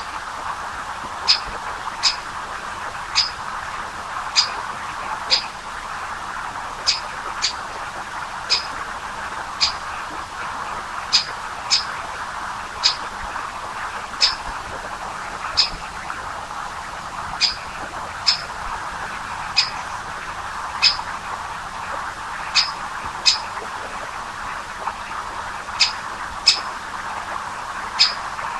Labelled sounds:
Great Spotted Woodpecker (Dendrocopos major)
- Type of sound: call